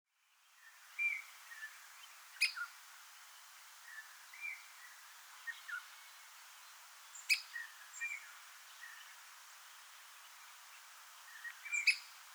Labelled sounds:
Grey-capped Pygmy Woodpecker (Yungipicus canicapillus)
- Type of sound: call
- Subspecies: kaleensis
- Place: Heilongtan Park, Lijiang, Yunnan, China
- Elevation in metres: 2400
- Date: 2021-07-10 07:30